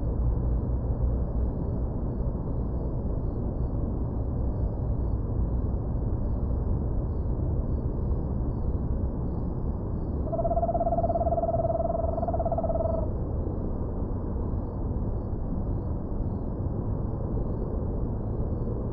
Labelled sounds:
Eastern Screech Owl (Megascops asio)
- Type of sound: song